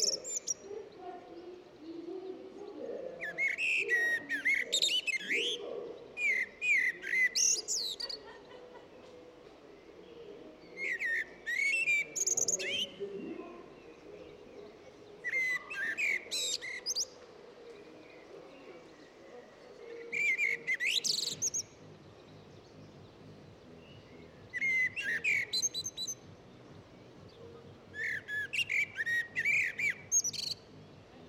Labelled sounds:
Common Blackbird (Turdus merula)
- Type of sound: song